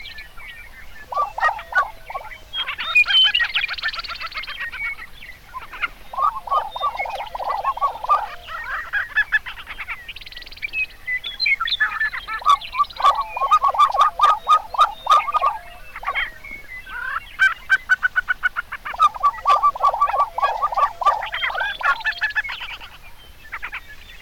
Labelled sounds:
Lesser Prairie Chicken (Tympanuchus pallidicinctus)
- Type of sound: lek sounds
- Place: Campo, CO, United States
- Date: 1998-04-05 07:00
- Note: ID certainty 100%. (Archiv. tape 75 side B track 1 seq. B)